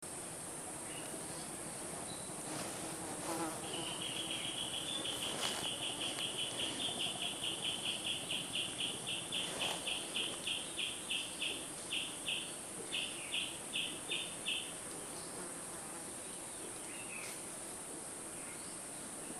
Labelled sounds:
Yellow-whiskered Greenbul (Eurillas latirostris)
- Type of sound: call
- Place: Gwassi Hills, Kenya
- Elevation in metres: 2000
- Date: 2012-02-21 09:30